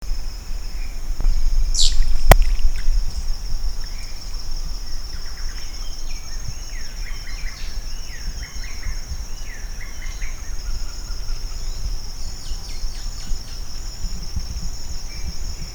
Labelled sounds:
Green-and-rufous Kingfisher (Chloroceryle inda)
- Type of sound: alarm call, flight call
- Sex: male
- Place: Ramal Seringal Cachoeira, Xapuri, Acre, Brazil
- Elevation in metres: 260
- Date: 2013-06-23 08:00